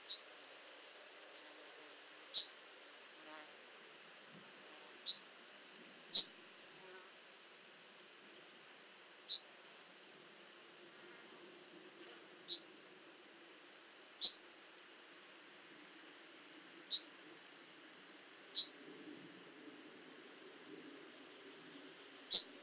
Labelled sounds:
Yellowhammer (Emberiza citrinella)